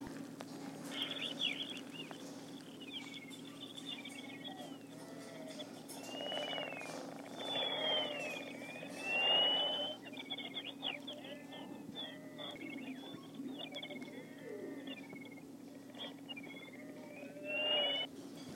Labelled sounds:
Cape Clapper Lark (Mirafra apiata)
- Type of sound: call
- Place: Heidelberg, South Cape DC, Western Cape, South Africa
- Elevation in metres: 60
- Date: 2011-10-05 09:00